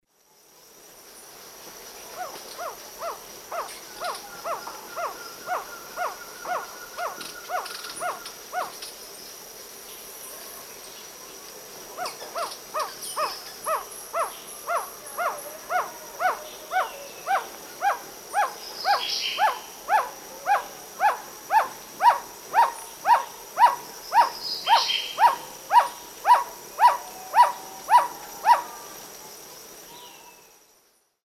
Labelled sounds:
Slaty-tailed Trogon (Trogon massena)
- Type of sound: song, subsong
- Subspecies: australis
- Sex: male
- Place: Esmeraldas: La Pampa near Cayapas-Mataje Ecological Reserve, Ecuador
- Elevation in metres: 5
- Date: 1999-12-16